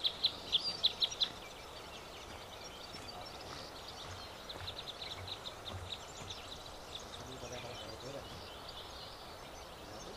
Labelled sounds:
Red Crossbill (Loxia curvirostra)